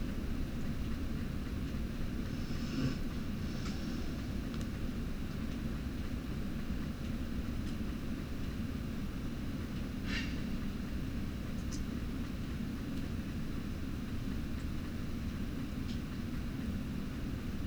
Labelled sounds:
Purple Heron (Ardea purpurea)
- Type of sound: nocturnal flight call